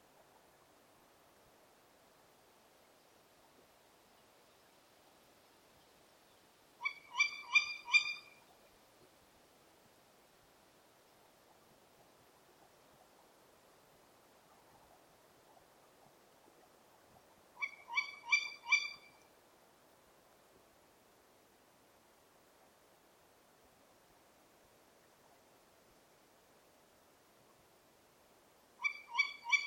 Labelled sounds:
Tawny Owl (Strix aluco)
- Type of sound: call